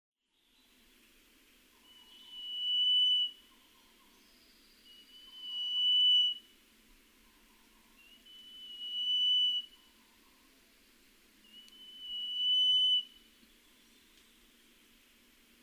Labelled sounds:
Crossley's Vanga (Mystacornis crossleyi)
- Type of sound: song
- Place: Ranomafana National Park, Fianarantsoa, Madagascar
- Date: 2012-10-22 07:00